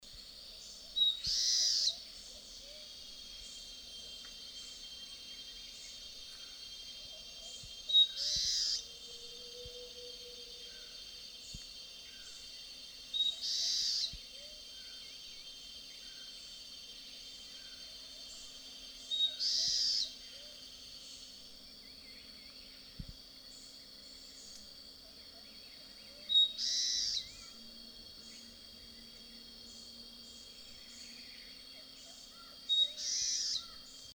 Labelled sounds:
Ochre-rumped Antbird (Drymophila ochropyga)
- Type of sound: song
- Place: Estação Ecológica de Bananal, Bananal, São Paulo, Brazil
- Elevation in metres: 1400
- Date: 2015-01-01 10:19